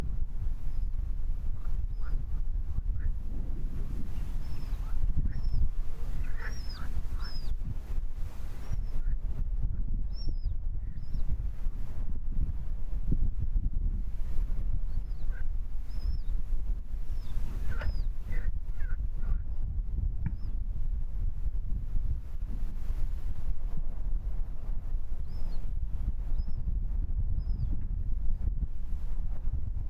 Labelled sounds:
Montagu's Harrier (Circus pygargus)
- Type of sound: alarm call
- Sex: female
- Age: adult
- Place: Groningen, Groningen, Groningen, Netherlands
- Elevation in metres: 0
- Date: 2020-05-21 16:00
- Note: Alarm calls coming from egg carrying female. Calls to male to warn for incoming Carrion Crow